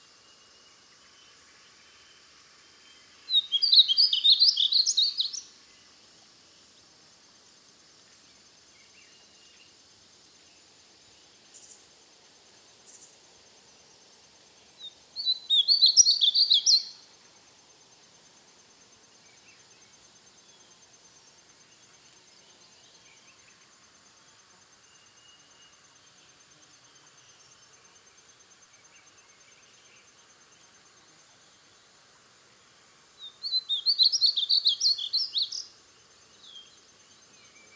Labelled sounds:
Painted Bunting (Passerina ciris)
- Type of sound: song